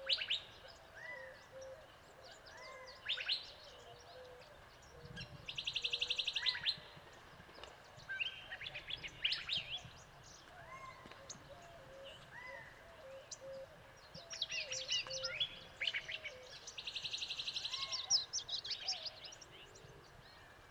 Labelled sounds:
Curve-billed Thrasher (Toxostoma curvirostre)